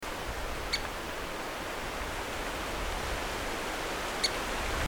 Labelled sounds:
Grey-capped Pygmy Woodpecker (Yungipicus canicapillus)
- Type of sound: call
- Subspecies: delacouri
- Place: Andong Bor Community Forest, Oddar Meanchey Province, Cambodia
- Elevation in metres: 65
- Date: 2010-11-09 16:00
- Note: only 95% sure about ID - not actually seen calling